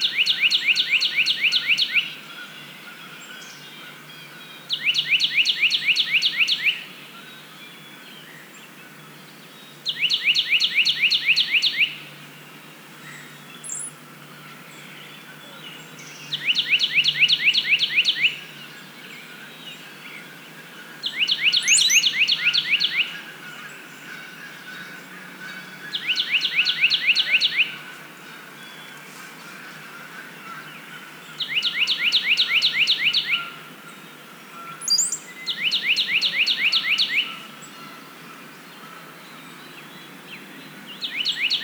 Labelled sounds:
Carolina Wren (Thryothorus ludovicianus)
- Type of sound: song